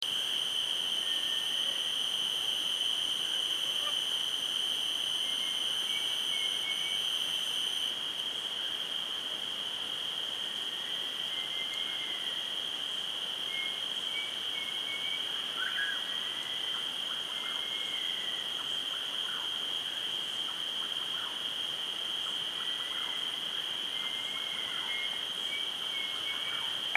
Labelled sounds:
Pavonine Cuckoo (Dromococcyx pavoninus)
- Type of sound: metros song
- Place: Porto Estrela, Mato Grosso aproximadamente, Brazil
- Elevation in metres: 700
- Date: 2017-08-30 18:00